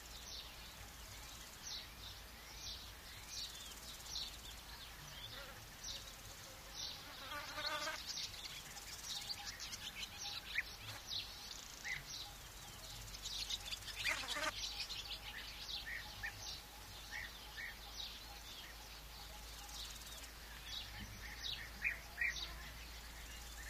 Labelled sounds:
European Bee-eater (Merops apiaster)